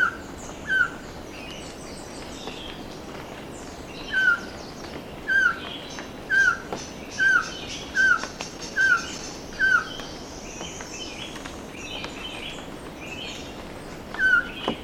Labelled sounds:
Masked Trogon (Trogon personatus)